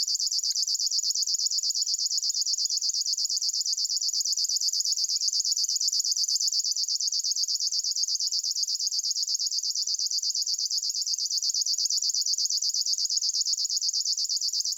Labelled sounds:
River Warbler (Locustella fluviatilis)
- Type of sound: song